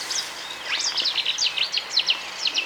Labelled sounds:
Spotted Crake (Porzana porzana)
- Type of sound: call
- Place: Ville-di-Pietrabugno, Haute-Corse, Corse, France
- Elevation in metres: 320
- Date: 2019-04-17 07:00